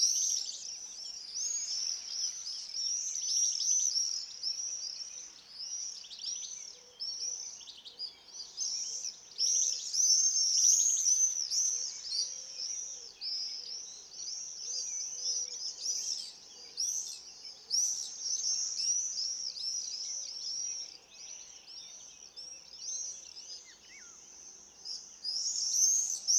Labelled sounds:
Common Swift (Apus apus)
- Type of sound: flight call